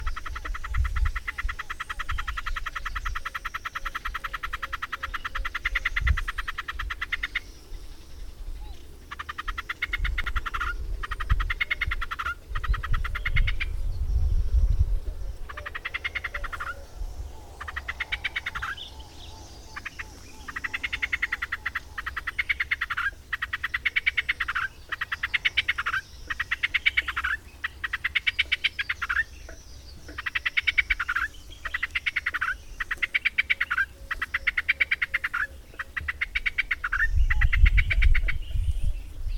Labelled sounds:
Little Greenbul (Eurillas virens)
- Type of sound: song
- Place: Elmina, Komenda, Central, Ghana
- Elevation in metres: 10
- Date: 2001-01-15 09:30
- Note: Possibly filtered. Near Elmina on a hillside, but no exact coordinates